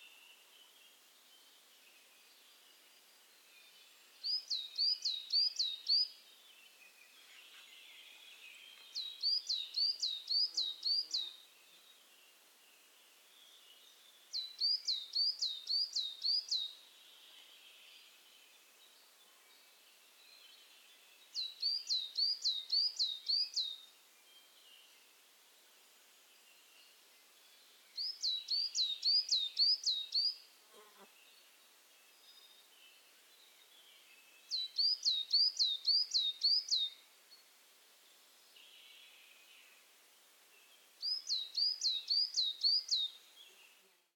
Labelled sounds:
Coal Tit (Periparus ater)
- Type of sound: song